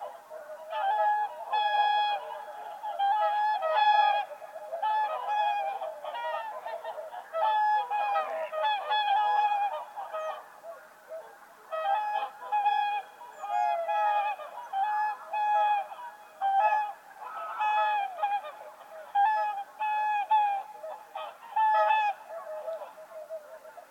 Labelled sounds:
Whooper Swan (Cygnus cygnus)